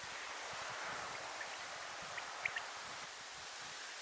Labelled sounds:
Common Quail (Coturnix coturnix)
- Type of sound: nocturnal flight call
- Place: Camping Ter Hoeve (near Bredene), West-Vlaanderen, Vlaams Gewest, Belgium
- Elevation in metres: 0
- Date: 2022-06-13 02:00